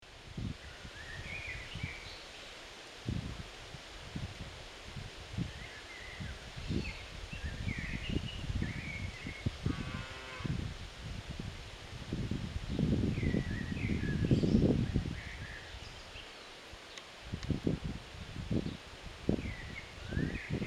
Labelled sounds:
Common Blackbird (Turdus merula)
- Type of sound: song
- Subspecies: merula
- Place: Toky, Pidvolochys'kyi district, Ternopil's'ka oblast, Ukraine
- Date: 2020-05-25 19:44